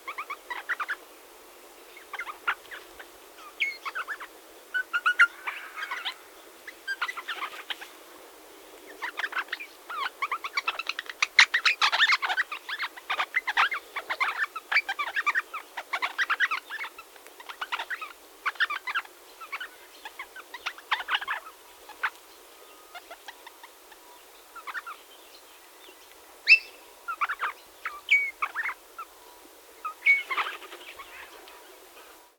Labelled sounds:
Eastern Rosella (Platycercus eximius)
- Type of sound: call, song
- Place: Mount Panorama, Bathurst, New South Wales, Australia
- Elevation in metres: 900
- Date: 2017-04-18 12:30
- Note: Pair of birds feeding